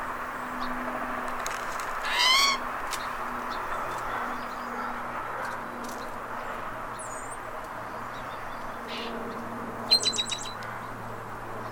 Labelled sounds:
Spotted Towhee (Pipilo maculatus)
- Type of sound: 2 adults in close proximity Recorded on a Marantz PMD661 recorder using a Sennheiser ME66 microphone. playback-used:no